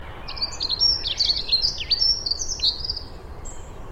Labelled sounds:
Dunnock (Prunella modularis)
- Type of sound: song
- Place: F44 - LA-CHAPELLE-SUR-ERDRE, center, France
- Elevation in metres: 30
- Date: 2016-01-01 07:30